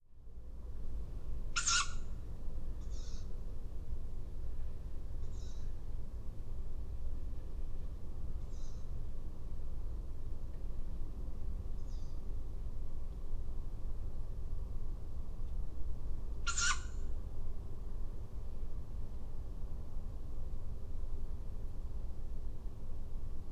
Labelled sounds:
Tawny Owl (Strix aluco)
- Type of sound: begging call
- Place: Feuguerolles-Bully (Feuguerolles bourg), Calvados, Normandie, France
- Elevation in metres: 60
- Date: 2023-06-14 23:13